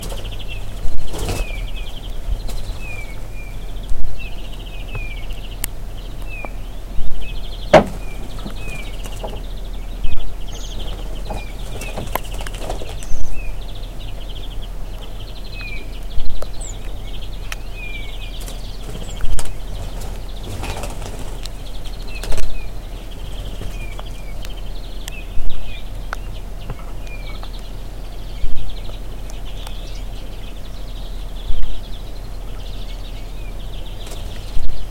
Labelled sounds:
Eurasian Bullfinch (Pyrrhula pyrrhula)
- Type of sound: call
- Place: Straumsbukta, Norway
- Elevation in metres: 15
- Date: 2009-03-21